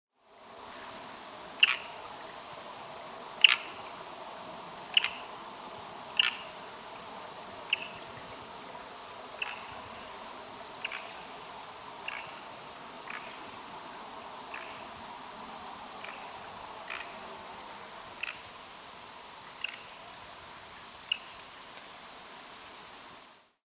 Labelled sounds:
Black-backed Woodpecker (Picoides arcticus)
- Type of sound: call
- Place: Isabella Lake area, Superior National Forest, Lake County, Minnesota, United States
- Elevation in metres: 500
- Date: 2014-11-03 06:54